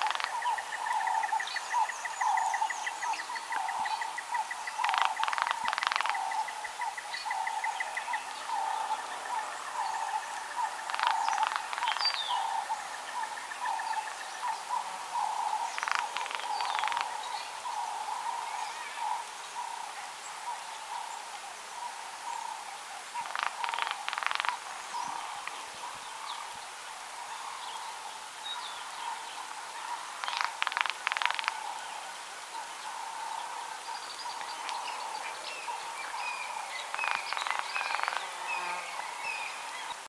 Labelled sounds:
Flappet Lark (Mirafra rufocinnamomea)
- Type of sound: song